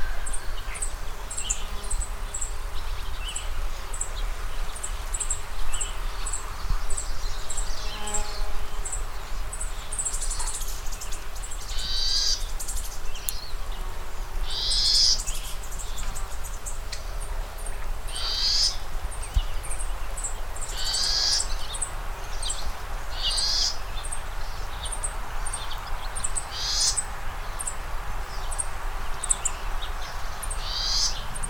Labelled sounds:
Warbling Vireo (Vireo gilvus)
- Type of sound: adult Recorded on a Marantz PMD661 recorder using a Sennheiser ME66 microphone. playback-used:no